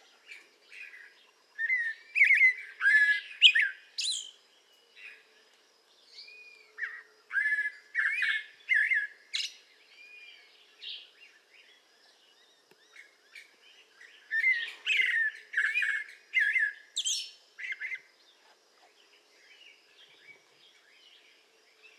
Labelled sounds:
Rufous-backed Thrush (Turdus rufopalliatus)
- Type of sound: song